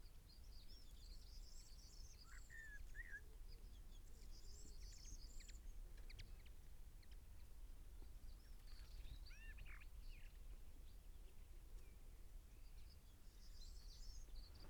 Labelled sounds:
Common Blackbird (Turdus merula)
- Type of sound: song
- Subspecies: merula
- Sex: male
- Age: adult
- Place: Ryedale District, (near West Lutton), North Yorkshire, England, United Kingdom
- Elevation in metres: 90
- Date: 2021-04-18 06:38